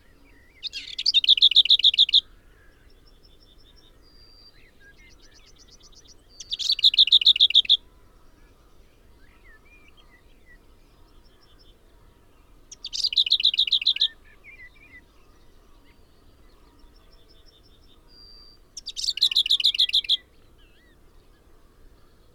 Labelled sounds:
Lesser Whitethroat (Curruca curruca)
- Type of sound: song